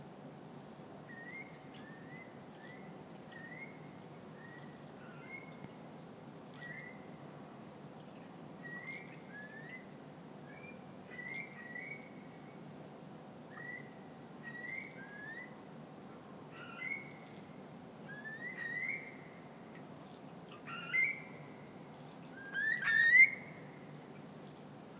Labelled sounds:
Eurasian Curlew (Numenius arquata)
- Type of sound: flight call, nocturnal flight call
- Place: Ida Gerhard, Netherlands
- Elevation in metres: 10
- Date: 2021-09-17 04:03